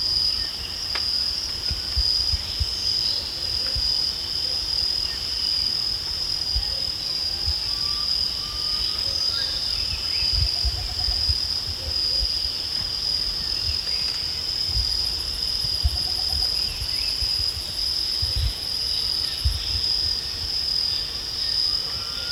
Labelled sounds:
Tropical Screech Owl (Megascops choliba)
- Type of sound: song